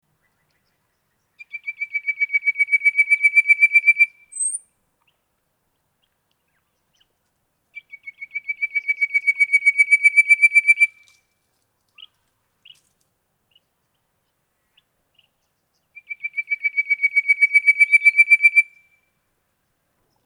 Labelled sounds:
Chestnut Quail-thrush (Cinclosoma castanotum)
- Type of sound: call, song
- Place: Nowingi Track, Hattah-Kulkyne National Park, Victoria, Australia
- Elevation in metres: 60
- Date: 2016-01-18 07:15